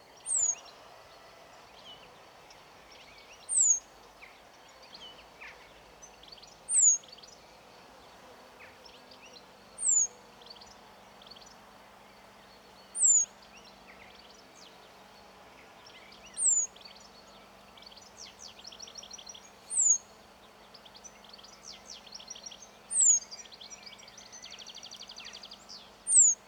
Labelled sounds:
Cirl Bunting (Emberiza cirlus)
- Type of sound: call